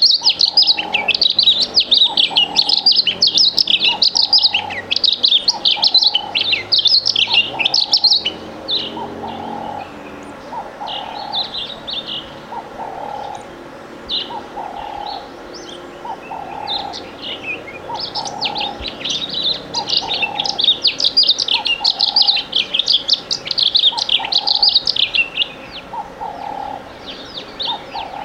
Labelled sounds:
Orange River White-eye (Zosterops pallidus)
- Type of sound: song